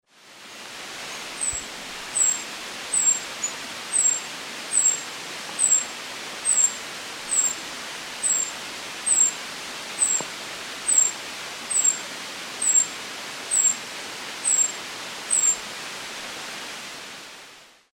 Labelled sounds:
Green-backed Hillstar (Urochroa leucura)
- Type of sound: song
- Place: Napo: Cascada San Rafael ('Coca Falls'), Ecuador
- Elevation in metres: 1250